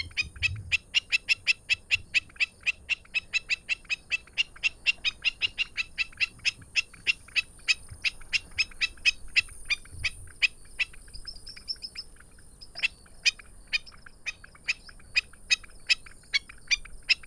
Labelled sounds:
Black-necked Stilt (Himantopus mexicanus)
- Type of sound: alarm call, call
- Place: Privanzas Los Mochis Ahome, Sinaloa, Mexico
- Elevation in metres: 10
- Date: 2019-08-12 07:30
- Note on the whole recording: wildtronics mono amplified handled, grabadora Tascam DR05